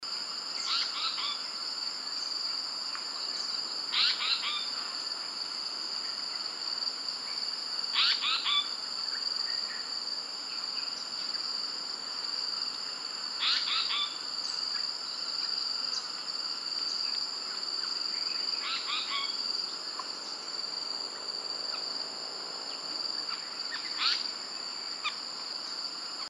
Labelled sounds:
Blyth's Paradise Flycatcher (Terpsiphone affinis)
- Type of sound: call
- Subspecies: procera
- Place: Simeulue Timur, Kabupaten Simeulue, Aceh, Indonesia
- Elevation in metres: 20
- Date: 2019-09-02 07:37